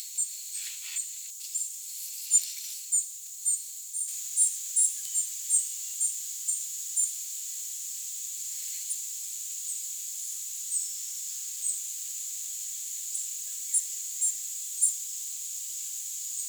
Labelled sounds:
African Dusky Flycatcher (Muscicapa adusta)
- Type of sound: begging call
- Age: juvenile
- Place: Wumingu (near Wundanyi), Wundanyi, Taita-Taveta County, Kenya
- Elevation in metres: 1800
- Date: 2022-04-20 07:30
- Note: begging calls